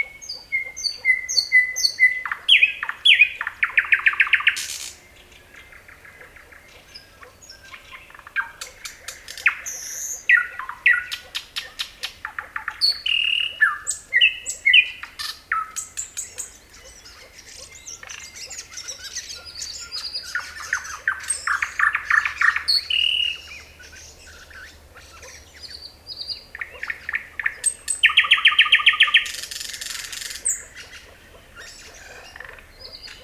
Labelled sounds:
Thrush Nightingale (Luscinia luscinia)